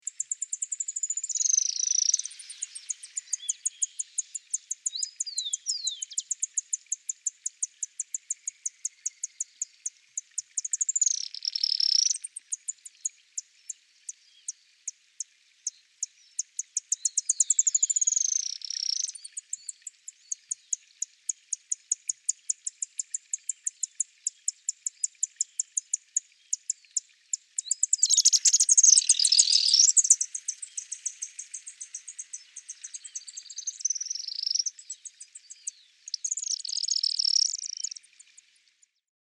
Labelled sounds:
Cream-winged Cinclodes (Cinclodes albiventris)
- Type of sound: song
- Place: Cuesta de Obispo road, Salta, Argentina
- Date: 2013-10-15 09:00